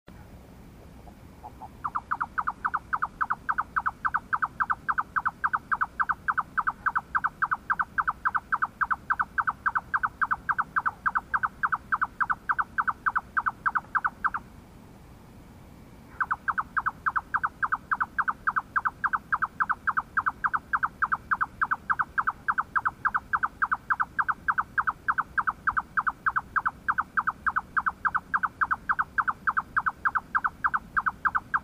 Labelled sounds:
Red-necked Nightjar (Caprimulgus ruficollis)
- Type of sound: call, flight call, song
- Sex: male
- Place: dehesa la atalaya, coria del río, sevilla, andalucía, Spain
- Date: 2015-07-29
- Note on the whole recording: Parte 2 de 3. Pausas naturales recortadas. El audio corresponde a un macho de chotacabras cuellirrojo exibiéndose. Más lejos se oye con cierta frecuencia otro ejemplar de canto más quedo, ¿presumiblemente su hembra? Mi grabadora olimpus ws811 fue colocada en uno de los posaderos elegidos por este macho para su canto. Gracias a mi amigo Carlos por ayudarme a sacar estos audios haciendo un seguimiento al animal y fijándose dónde se paraba a cantar, sin su intervención este audio no hubiera sido posible. El terreno consiste en un mosaico de cultivos de cereal ya recolectados, olivar, pinar y algunos otros árboles y matorrales